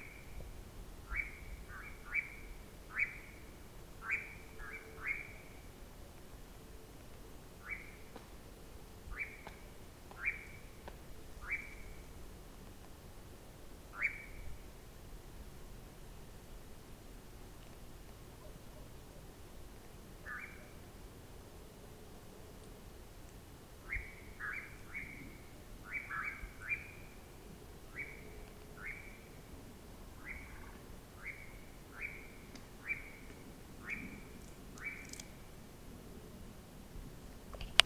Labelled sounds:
European Nightjar (Caprimulgus europaeus)